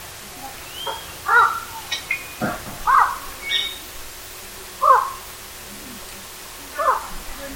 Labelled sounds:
Black-crowned Night Heron (Nycticorax nycticorax)
- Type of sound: call
- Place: Tmat Boey, Preah Vihear Province, Cambodia
- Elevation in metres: 70
- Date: 2015-02-07 19:00